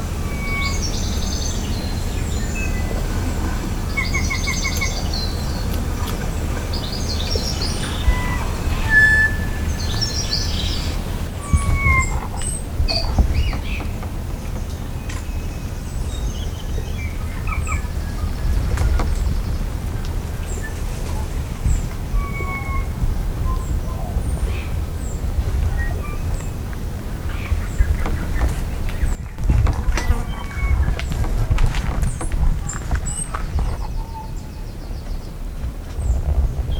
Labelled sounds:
North Island Kokako (Callaeas wilsoni)